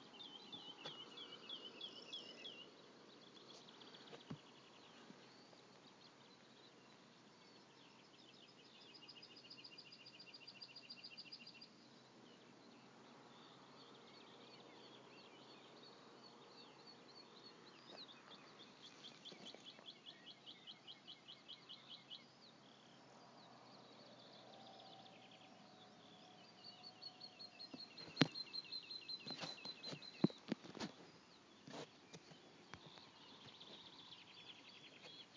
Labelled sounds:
Woodlark (Lullula arborea)
- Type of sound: song